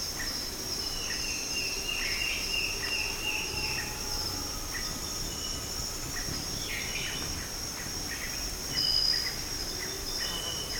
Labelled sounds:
Black-headed Antbird (Percnostola rufifrons)